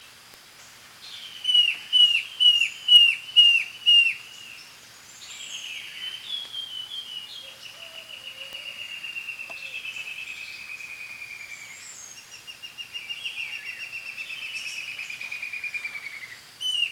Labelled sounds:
Blue-lored Antbird (Percnostola immaculata)
- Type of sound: song
- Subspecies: immaculata
- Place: Obra la Toma, Tachira, Venezuela
- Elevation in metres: 1100
- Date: 2000-08-02 10:00
- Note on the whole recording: ID certainty 100%. (Archiv. tape 115 side A track 9 seq. A)